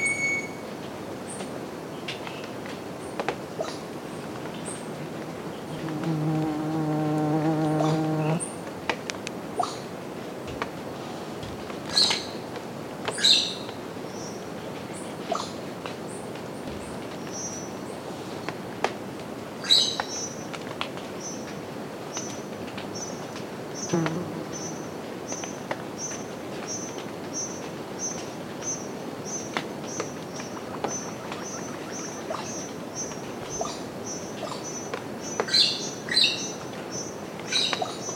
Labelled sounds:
Red-bellied Grackle (Hypopyrrhus pyrohypogaster)